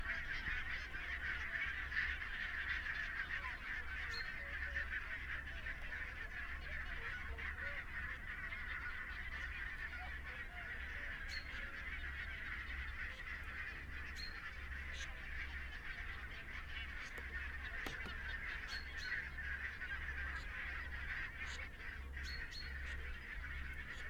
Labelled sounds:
Barnacle Goose (Branta leucopsis)
- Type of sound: call, flight call
- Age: adult
- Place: Ruthwell, Dumfries and Galloway, Scotland, United Kingdom
- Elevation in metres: 10
- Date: 2022-02-02 08:03
- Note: Barnacle geese ... dpa 4060s in parabolic to MixPre3 ... not edited ... background noise